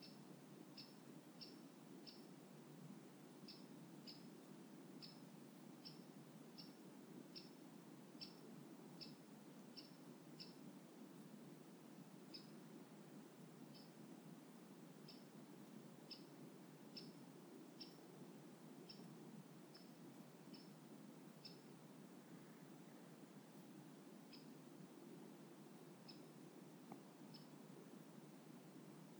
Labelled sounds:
Great Spotted Woodpecker (Dendrocopos major)
- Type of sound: alarm call